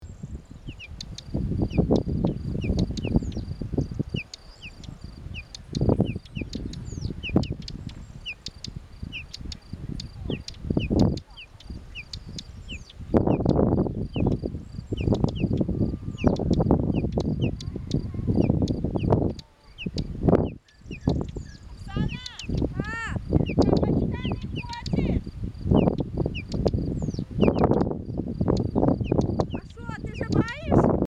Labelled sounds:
Whinchat (Saxicola rubetra)
- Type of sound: song
- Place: Toky, Pidvolochys'kyi district, Ternopil's'ka oblast, Ukraine
- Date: 2019-06-23 18:30